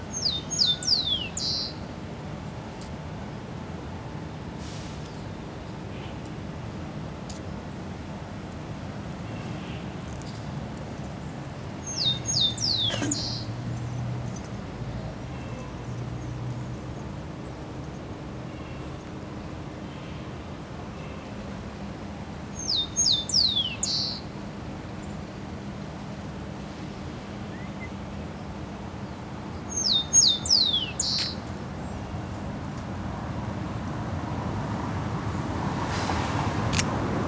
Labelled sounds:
Rufous-collared Sparrow (Zonotrichia capensis)
- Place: Manizales, Manizales, Caldas, Colombia
- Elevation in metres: 2200
- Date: 2023-11-01 10:03